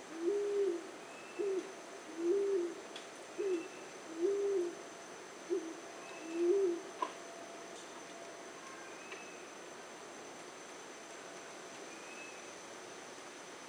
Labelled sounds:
Scaled Pigeon (Patagioenas speciosa)
- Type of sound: song